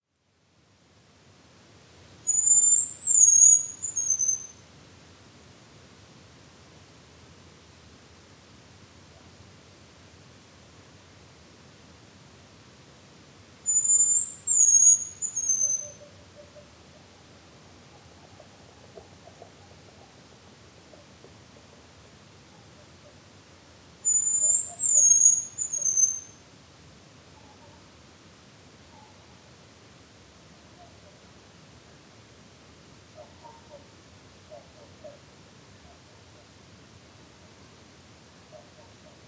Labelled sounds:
Hazel Grouse (Tetrastes bonasia)
- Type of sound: song
- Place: Sönnerstgrundet, Umeå, Västerbottens län, Sweden
- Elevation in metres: 0
- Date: 2022-09-05 04:00